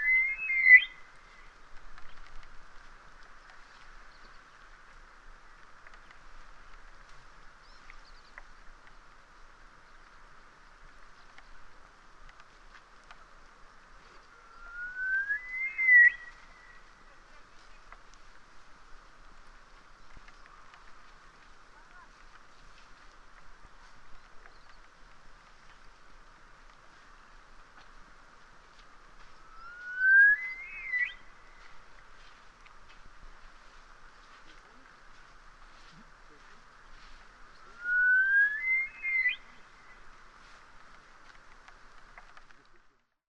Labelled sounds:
Himalayan Snowcock (Tetraogallus himalayensis)
- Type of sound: song